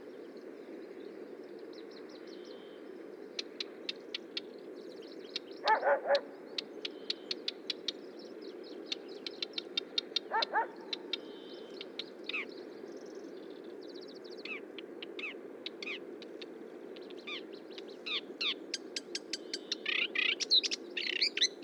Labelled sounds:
Thick-billed Warbler (Arundinax aedon)
- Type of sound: song